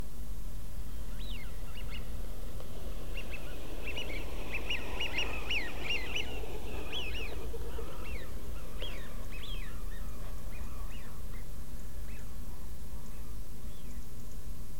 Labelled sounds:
Eurasian Wigeon (Mareca penelope)
- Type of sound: flight call, nocturnal flight call
- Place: Great Britain (near Hunmanby), North Yorkshire, England, United Kingdom
- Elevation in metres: 60
- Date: 2021-12-21 07:00